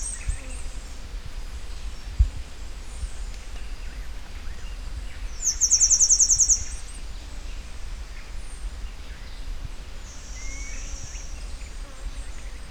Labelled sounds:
Temminck's Seedeater (Sporophila falcirostris)
- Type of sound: song